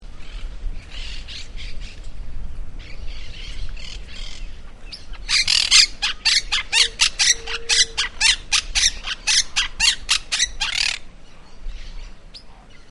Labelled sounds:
Monk Parakeet (Myiopsitta monachus)
- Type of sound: song
- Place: Pantanal Wildlife Center, MT, Brazil
- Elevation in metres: 110
- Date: 2011-08-31 06:00
- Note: Birds in nest in tree right by lodge swimming pool